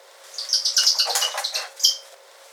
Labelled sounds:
Japanese Sparrowhawk (Accipiter gularis)
- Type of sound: call
- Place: Baikal Ringing Station, Tankhoy, Irkutsk, Russian Federation
- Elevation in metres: 440
- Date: 2018-05-22 11:02
- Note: Volume increase and high pass using Audacity. Calling while ringing the bird